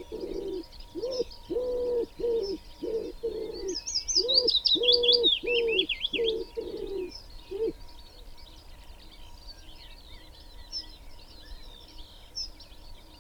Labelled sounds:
Willow Warbler (Phylloscopus trochilus)
- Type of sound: song